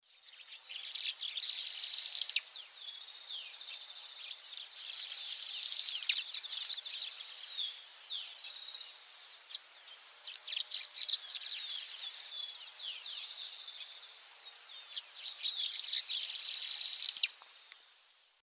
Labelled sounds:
Blue-and-white Swallow (Pygochelidon cyanoleuca)
- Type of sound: song
- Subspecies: cyanoleuca
- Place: Napo: 'Cabañas San Isidro', 1-2 km SW Cosanga, Ecuador
- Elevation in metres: 2050